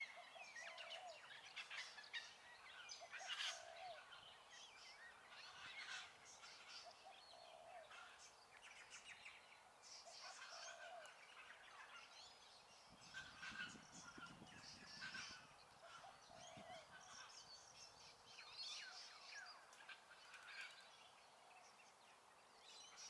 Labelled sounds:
Spotted Dove (Spilopelia chinensis)
- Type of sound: call
- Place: Herdsman Lake, City of Stirling, Western Australia, Australia
- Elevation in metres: 10
- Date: 2021-05-02 09:00
- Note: Spotted Dove calling throughout, many other bird species calling as well. High-pass filter run in Audacity to remove unnatural background noise. One or two Spotted Doves calling loudly. Weather warm and sunny, no cloud cover (0%)